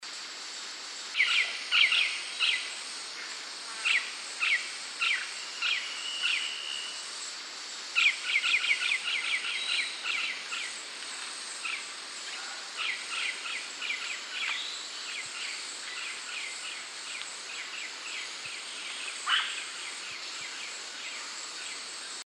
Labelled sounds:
Dusky Parrot (Pionus fuscus)
- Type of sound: flight call
- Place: Igarapé São José, Parque Nacional da Amazônia, Itaituba, Pará, Brazil
- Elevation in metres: 50
- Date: 2012-08-02 18:00
- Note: DCB 659-2